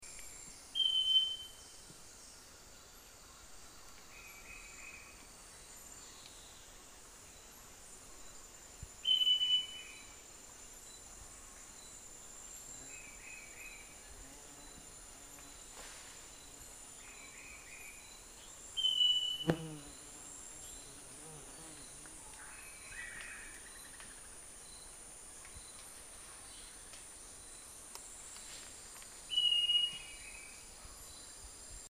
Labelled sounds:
Southern Nightingale-Wren (Microcerculus marginatus)
- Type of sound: song
- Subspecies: squamulatus
- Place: AM Colombia El Paujil ProAves reserve, Colombia
- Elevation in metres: 250
- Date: 2010-04-15 8:00